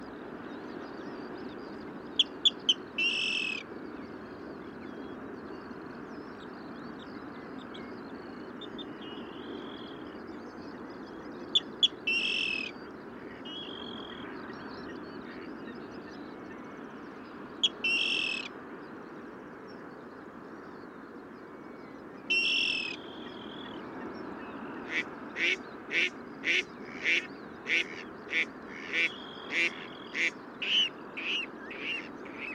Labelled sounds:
Water Rail (Rallus aquaticus)
- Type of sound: call
- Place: Coddstown, Wexford, County Wexford, Ireland
- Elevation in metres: 0
- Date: 2022-04-16 05:30